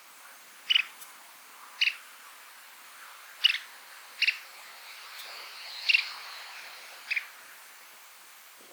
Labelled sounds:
Kentish Plover (Charadrius alexandrinus)
- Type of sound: flight call
- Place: Hyères, Var, Provence-Alpes-Côte d'Azur, France
- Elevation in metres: 0
- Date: 2017-06-23 09:00